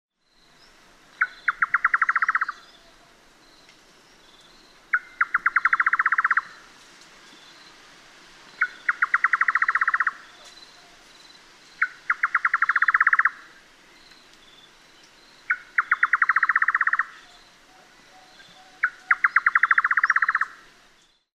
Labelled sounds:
Madagascar Nightjar (Caprimulgus madagascariensis)
- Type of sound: song
- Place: Bemanevika, Mahajanga, Madagascar
- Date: 2012-10-07 18:30